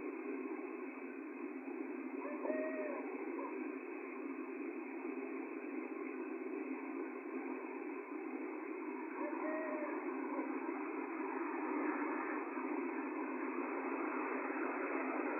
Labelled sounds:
Eurasian Collared Dove (Streptopelia decaocto)
- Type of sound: song